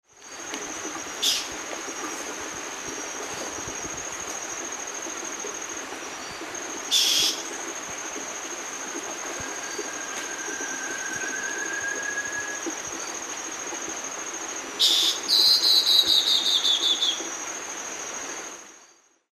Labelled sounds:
Pacific Flatbill (Rhynchocyclus pacificus)
- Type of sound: call, song
- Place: Milpe, Pichincha, Ecuador
- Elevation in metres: 900
- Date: 2008-07-18 16:55